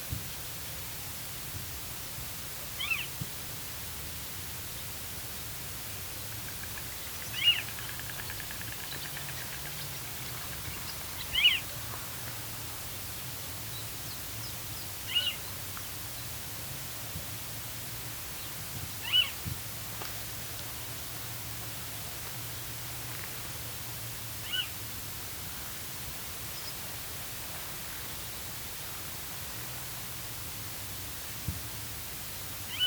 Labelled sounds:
Western Marsh Harrier (Circus aeruginosus)
- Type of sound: flight call